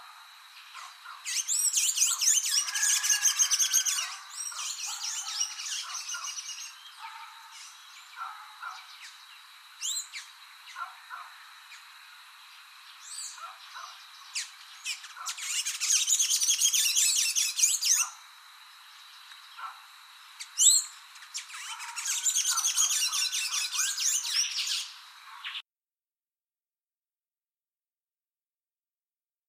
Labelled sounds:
Blue-grey Tanager (Thraupis episcopus)
- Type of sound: song
- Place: Vilcabamba, Loja, Ecuador
- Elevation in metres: 1200
- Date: 2014-12-17 07:00